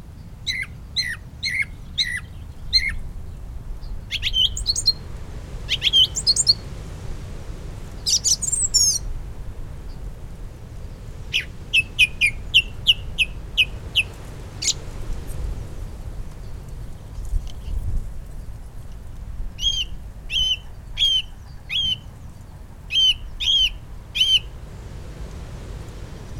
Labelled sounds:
Common Chaffinch (Fringilla coelebs)
- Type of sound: song